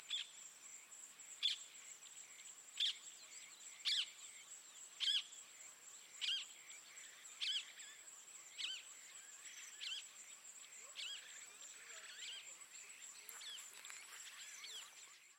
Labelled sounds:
Rose-ringed Parakeet (Psittacula krameri)
- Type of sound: flight call
- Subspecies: krameri
- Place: Lac Rose, Rufisque, Senegal
- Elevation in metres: 2
- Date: 2015-08-09 08:00